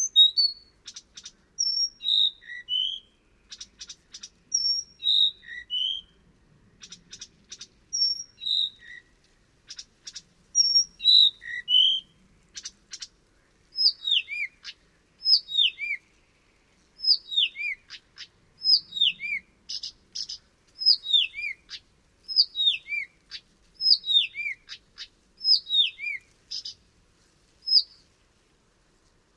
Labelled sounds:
Blyth's Reed Warbler (Acrocephalus dumetorum)
- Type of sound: song